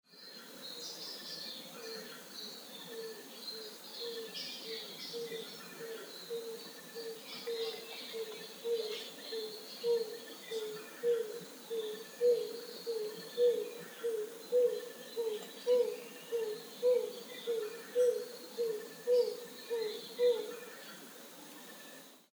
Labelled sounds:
Narina Trogon (Apaloderma narina)
- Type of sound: song
- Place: Kanyanchu, Kibale Forest, Uganda
- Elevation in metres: 1400
- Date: 2015-03-05 09:21
- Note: See XC264910. Habitat: primary evergreen forest